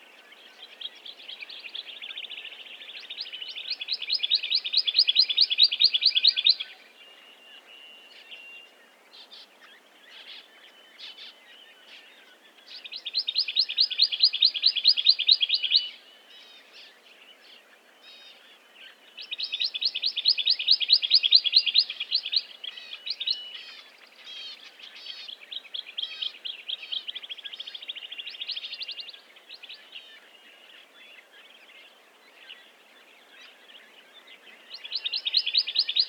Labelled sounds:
White-winged Triller (Lalage tricolor)
- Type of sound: song